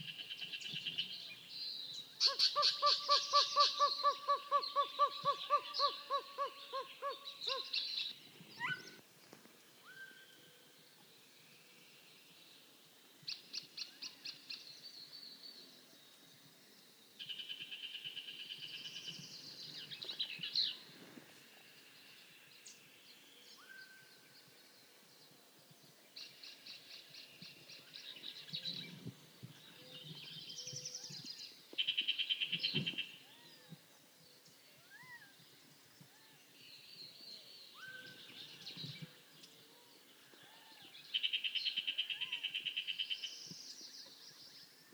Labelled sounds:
Greater Roadrunner (Geococcyx californianus)
- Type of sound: song